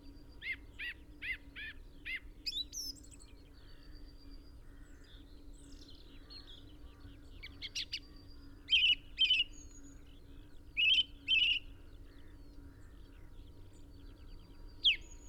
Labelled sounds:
Song Thrush (Turdus philomelos)
- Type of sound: song